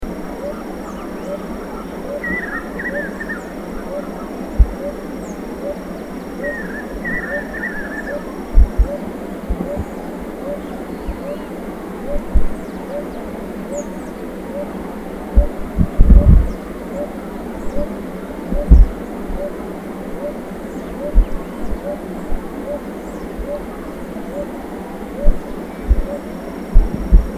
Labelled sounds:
Plain-breasted Ground Dove (Columbina minuta)
- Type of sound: song
- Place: Cedro - Santa Cruz Cabrália, Bahia, Brazil
- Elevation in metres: 170
- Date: 2012-10-19 06:00